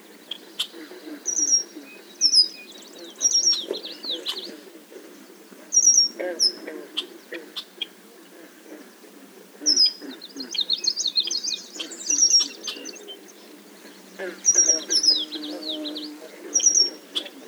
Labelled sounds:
Red-winged Blackbird (Agelaius phoeniceus)